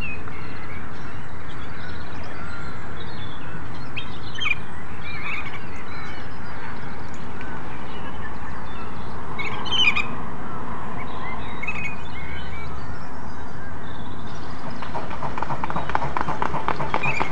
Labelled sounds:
Little Grebe (Tachybaptus ruficollis)
- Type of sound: call